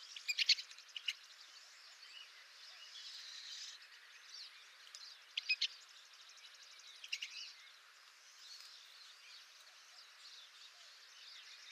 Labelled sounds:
Pine Siskin (Spinus pinus)